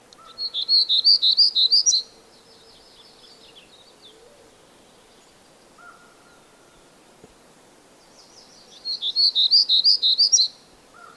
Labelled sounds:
Black-throated Grey Warbler (Setophaga nigrescens)
- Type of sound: song
- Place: Banning Creek, United States
- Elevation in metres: 1800
- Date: 2014-04-20 08:30